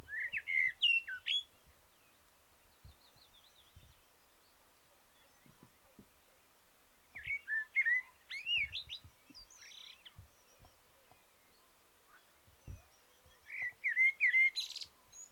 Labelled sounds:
Common Blackbird (Turdus merula)
- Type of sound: song
- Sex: male
- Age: adult
- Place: Favières, Somme, Hauts-de-France, France
- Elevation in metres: 10
- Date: 2020-05-08 20:13
- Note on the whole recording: Singing from a Salix sp